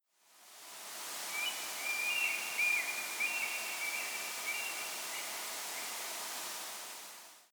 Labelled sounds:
Eurasian Stone-curlew (Burhinus oedicnemus)
- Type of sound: nocturnal flight call
- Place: Cordes-sur-Ciel, Tarn, Occitanie, France
- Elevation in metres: 280
- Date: 2020-03-14 02:10